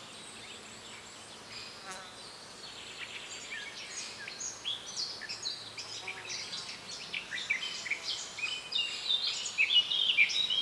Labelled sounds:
Eurasian Blackcap (Sylvia atricapilla)
- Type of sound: song